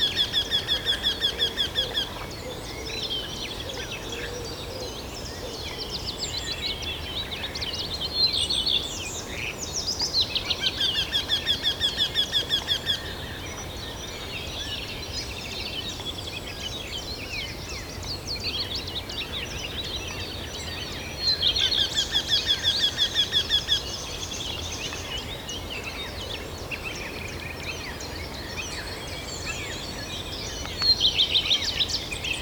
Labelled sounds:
Eurasian Wryneck (Jynx torquilla)
- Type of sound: song